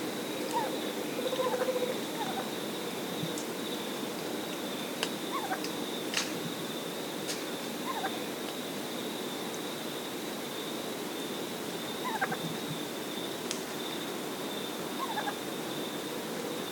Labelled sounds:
Western Screech Owl (Megascops kennicottii)